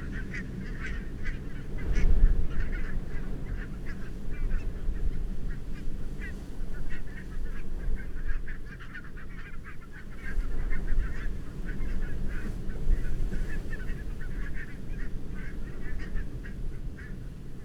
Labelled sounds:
Barnacle Goose (Branta leucopsis)